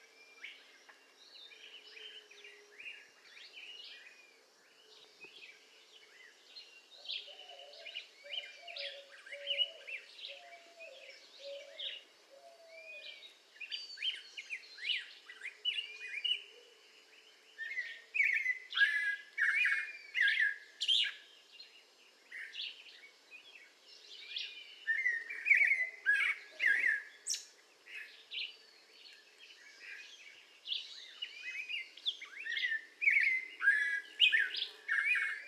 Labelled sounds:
Rufous-backed Thrush (Turdus rufopalliatus)
- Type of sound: song